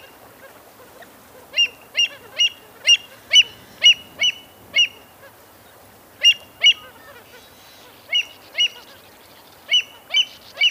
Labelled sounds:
American Avocet (Recurvirostra americana)
- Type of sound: call